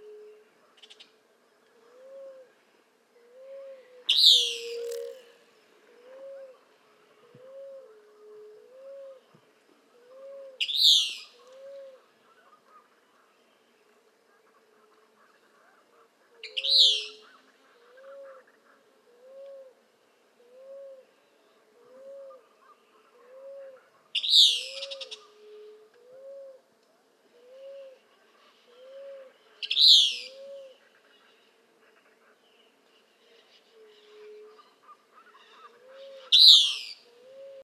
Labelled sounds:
Thick-billed Kingbird (Tyrannus crassirostris)
- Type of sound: call